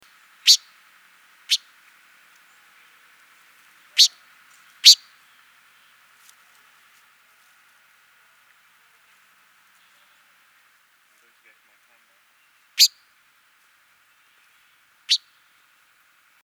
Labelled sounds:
Red-headed Weaver (Anaplectes rubriceps)
- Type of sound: call
- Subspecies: rubriceps
- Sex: male
- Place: Asante Africa Camp, Kilosa, Mikumi NP edge, Morogoro Region, Tanzania
- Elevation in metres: 550
- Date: 2017-10-11 08:57
- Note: Male calling whilst building nest